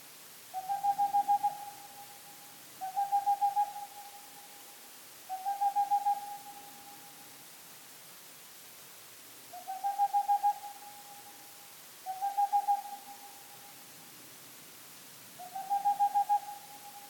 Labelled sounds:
Boreal Owl (Aegolius funereus)
- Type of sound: song